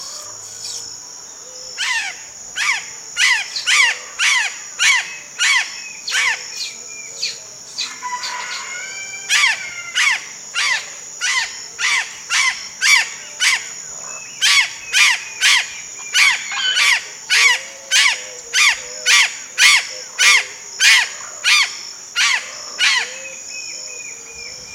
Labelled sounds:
Azure Jay (Cyanocorax caeruleus)
- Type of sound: call
- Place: Estrado do Rio Preto, Itanhaem, SP, Brasil, Brazil
- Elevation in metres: 20
- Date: 2018-04-09 16:30